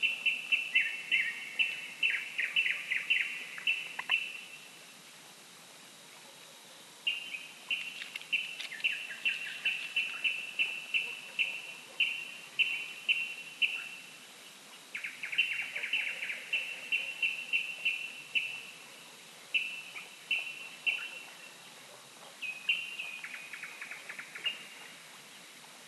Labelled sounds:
Water Rail (Rallus aquaticus)
- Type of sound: song